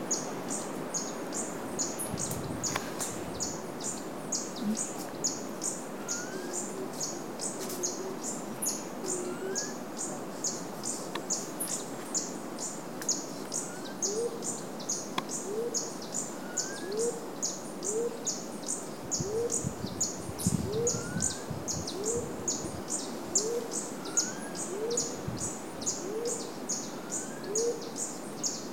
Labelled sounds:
Lesser Violetear (Colibri cyanotus)
- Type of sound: song